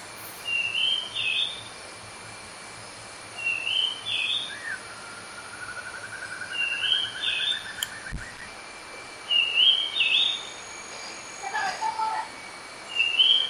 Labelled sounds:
White-chested Babbler (Pellorneum rostratum)